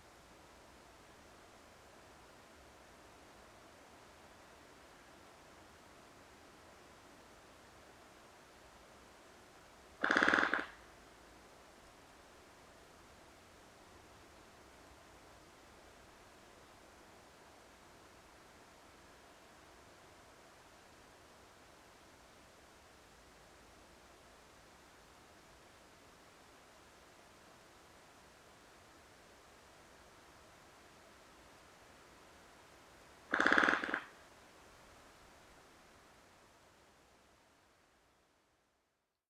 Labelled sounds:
Eurasian Three-toed Woodpecker (Picoides tridactylus)
- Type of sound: drumming